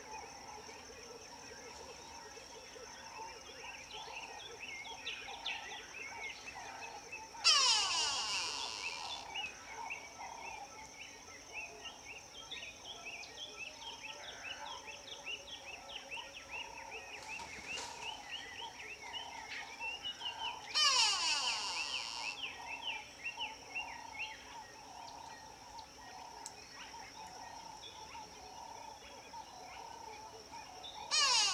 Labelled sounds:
Grey Go-away-bird (Crinifer concolor)
- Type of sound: call